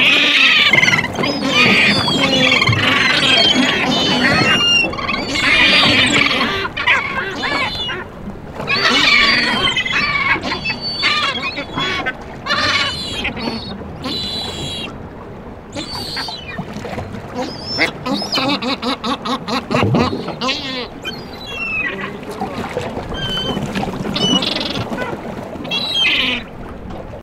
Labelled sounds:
Caspian Gull (Larus cachinnans)
- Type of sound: call